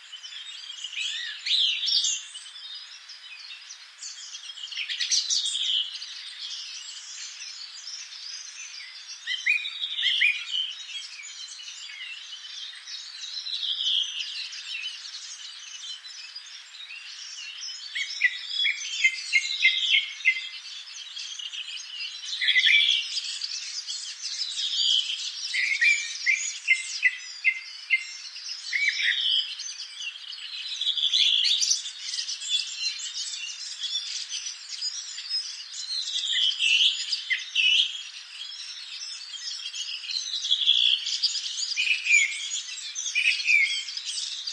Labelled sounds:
Song Thrush (Turdus philomelos)
- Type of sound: song